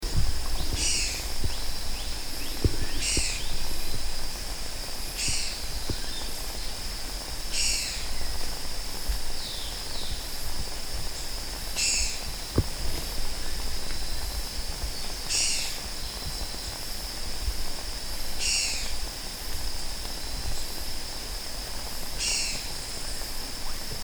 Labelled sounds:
Tufted Antshrike (Mackenziaena severa)
- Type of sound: call
- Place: Monte Alegre, Telêmaco Borba, Paraná, Brazil
- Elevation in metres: 850
- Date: 2012-03-26 06:30
- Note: FNJV 29450 - Casa da Floresta